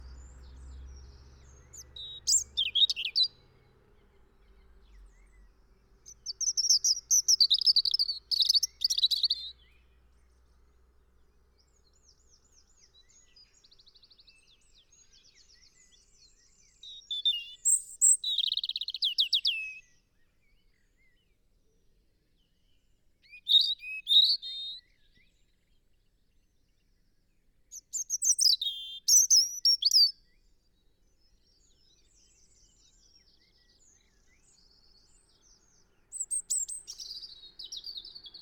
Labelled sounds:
European Robin (Erithacus rubecula)
- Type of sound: song
- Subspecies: melophilus
- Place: Ryedale District (near Helperthorpe), North Yorkshire, England, United Kingdom
- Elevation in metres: 80
- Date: 2019-03-01 06:18